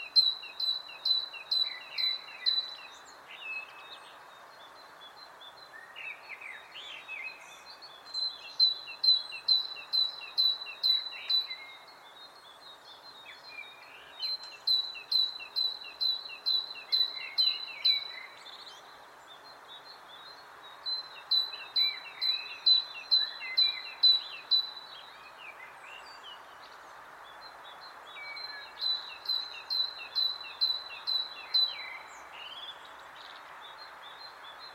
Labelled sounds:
Great Tit (Parus major)